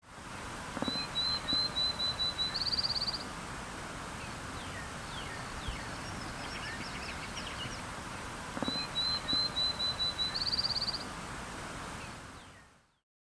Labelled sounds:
Field Sparrow (Spizella pusilla)
- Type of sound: song
- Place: Garner St Pk, Uvalde Co., TX, United States